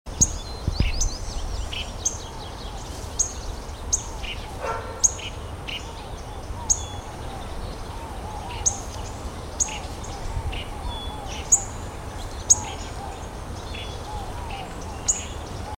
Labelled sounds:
Nashville Warbler (Leiothlypis ruficapilla)
- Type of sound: call
- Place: Parque Los Colomos, Guadalajara, Jalisco, Mexico
- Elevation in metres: 1600
- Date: 2015-10-07 13:30